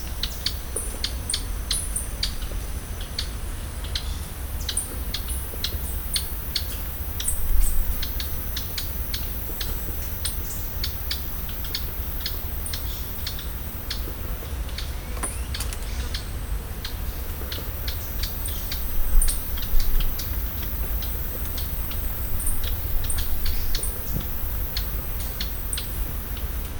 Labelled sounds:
Grey-headed Tanager (Eucometis penicillata)
- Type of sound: call